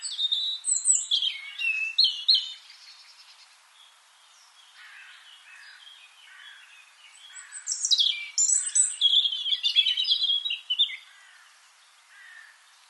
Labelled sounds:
European Robin (Erithacus rubecula)
- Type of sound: song